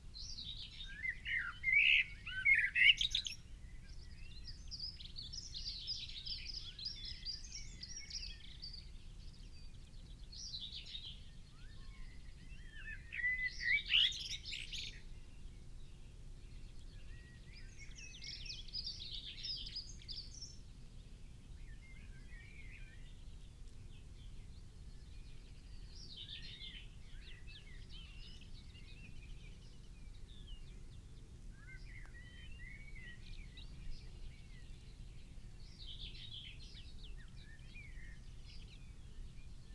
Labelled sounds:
Common Blackbird (Turdus merula)